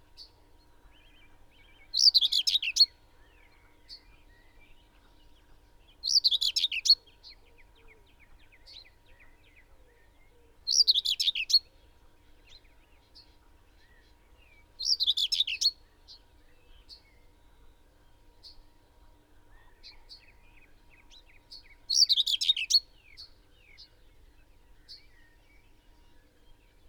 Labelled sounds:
Common Whitethroat (Curruca communis)
- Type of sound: song